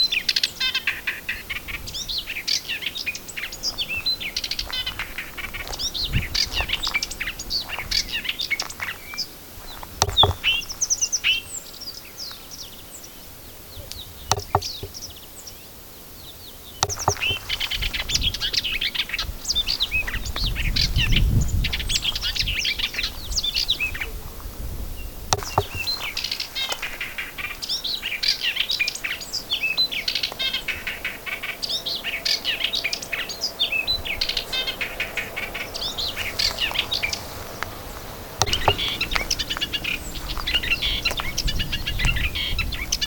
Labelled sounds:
Upcher's Warbler (Hippolais languida)
- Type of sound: song